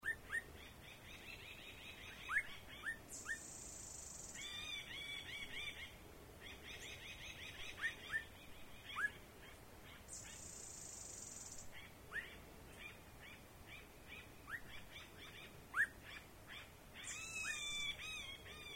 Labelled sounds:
Blackish Tapaculo (Scytalopus latrans)
- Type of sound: song
- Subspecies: latrans
- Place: Ventanas Peak Road, Jardin, Antioquia, W Andes, Colombia
- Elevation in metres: 2800
- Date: 2013-02-19 16:00